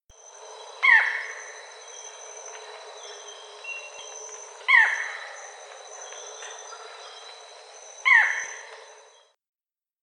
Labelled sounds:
Barred Forest Falcon (Micrastur ruficollis)
- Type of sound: call
- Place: BDFFP, Amazonas state, Brazil
- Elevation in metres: 110